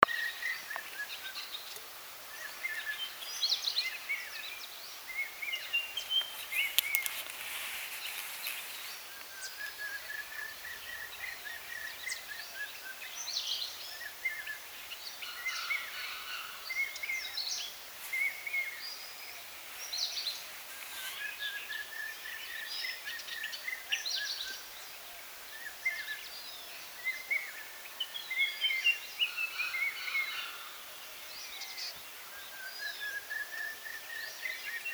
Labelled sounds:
Common Hawk-Cuckoo (Hierococcyx varius)
- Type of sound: call, song
- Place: Sholur, Nilgiris, Tamil Nadu, India
- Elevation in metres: 1000
- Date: 2018-02-09 10:30